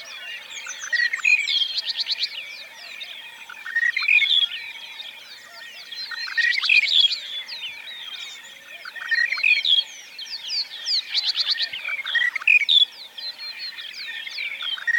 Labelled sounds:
Monotonous Lark (Mirafra passerina)
- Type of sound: song